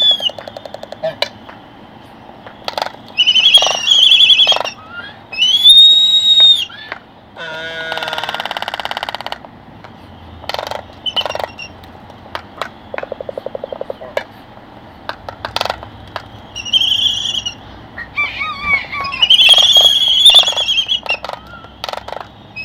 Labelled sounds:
Laysan Albatross (Phoebastria immutabilis)